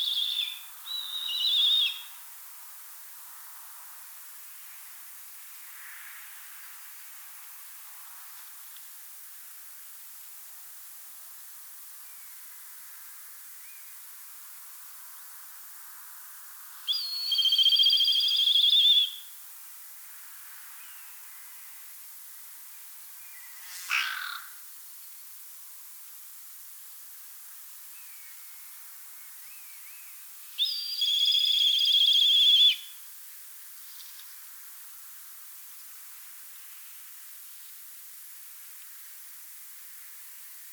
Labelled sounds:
Black Kite (Milvus migrans)